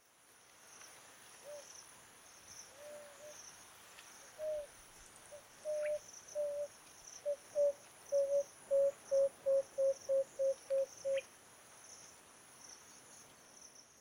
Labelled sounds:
Blue-spotted Wood Dove (Turtur afer)
- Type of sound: song
- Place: Plaine du Sô, Abomey-Calavi, Benin
- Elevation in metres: 0
- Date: 2015-10-31 10:00
- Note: Background calls are probably Slender-billed Weaver's